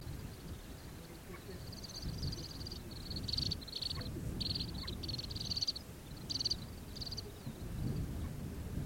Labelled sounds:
Temminck's Stint (Calidris temminckii)
- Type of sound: call, flight call
- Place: Baatsagaan, Bayankhongor, Mongolia
- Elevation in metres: 1300
- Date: 2017-05-27 09:00